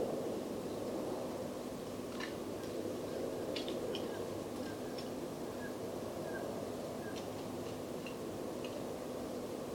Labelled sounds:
Common Scoter (Melanitta nigra)
- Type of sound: call, flight call, nocturnal flight call
- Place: Great Britain (near Scopwick), Lincolnshire, England, United Kingdom
- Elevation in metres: 20
- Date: 2020-10-19 00:06
- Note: Recorder runs all night in rural Lincolnshire. No modification to recording, but 300Hz low-cut filter set on recorder